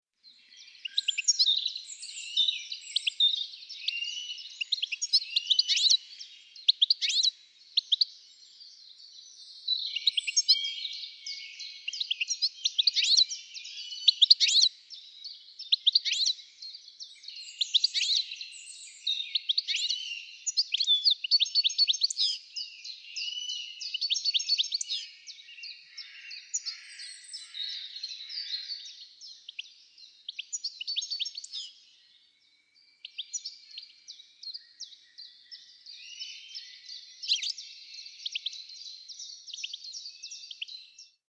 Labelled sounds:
European Goldfinch (Carduelis carduelis)
- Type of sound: song
- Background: Zwarte Kraai)
- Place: Lauwersmeer, Groningen, Netherlands
- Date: 2007-04-01 09:45